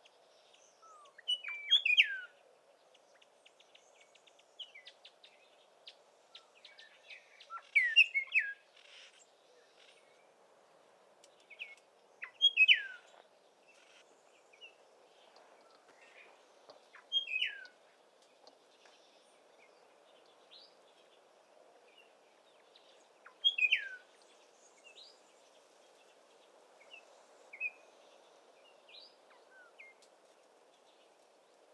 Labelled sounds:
Red-winged Starling (Onychognathus morio)
- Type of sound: call